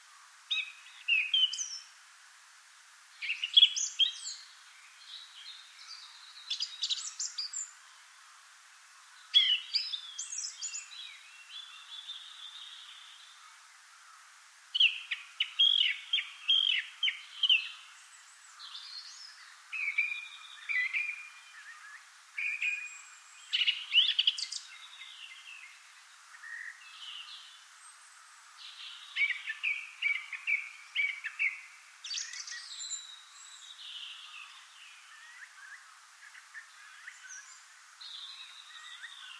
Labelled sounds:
Song Thrush (Turdus philomelos)
- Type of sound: song